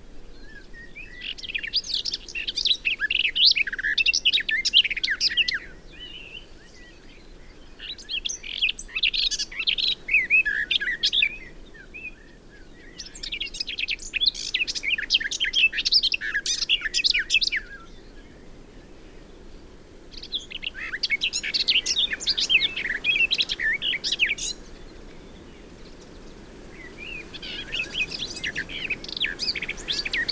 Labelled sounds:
Garden Warbler (Sylvia borin)
- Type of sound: song